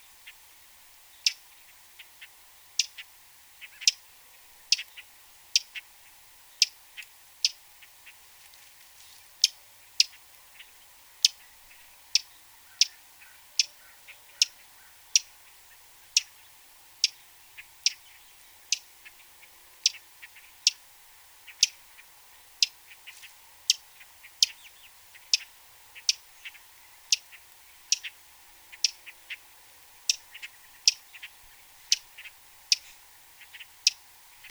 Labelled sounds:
Red Fox Sparrow (Passerella iliaca)
- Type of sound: alarm call